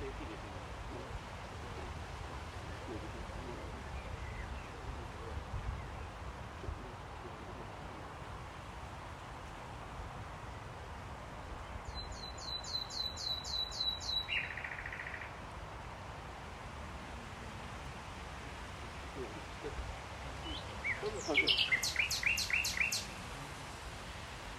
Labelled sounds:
Common Nightingale (Luscinia megarhynchos)
- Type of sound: song